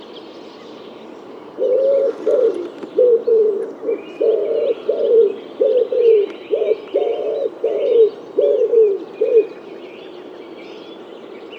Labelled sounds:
Common Wood Pigeon (Columba palumbus)
- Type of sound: song
- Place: Włodawa (near Żłobek), włodawski, lubelskie, Poland
- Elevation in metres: 160
- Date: 2019-03-21 09:00